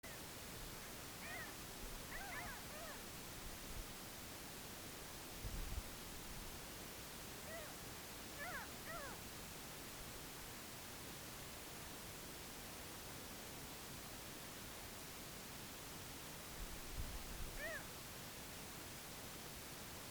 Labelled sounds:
Mediterranean Gull (Ichthyaetus melanocephalus)
- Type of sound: flight call
- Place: Priyutnoye, Priyutnenskiy rayon, Respublika Kalmykiya, Russian Federation
- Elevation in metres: 20
- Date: 2017-04-16 02:30